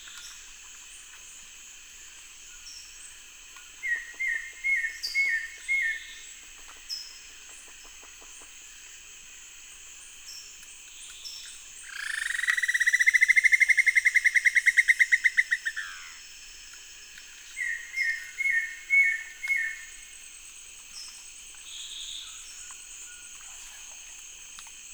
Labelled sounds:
Cinnamon-throated Woodcreeper (Dendrexetastes rufigula)
- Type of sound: song